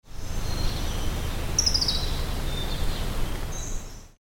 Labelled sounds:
Mountain Peltops (Peltops montanus)
- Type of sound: call
- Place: Papua New Guinea Maruba River, Southern Highlands Province, Papua New Guinea
- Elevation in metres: 2180
- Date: 2008-04-07 8:30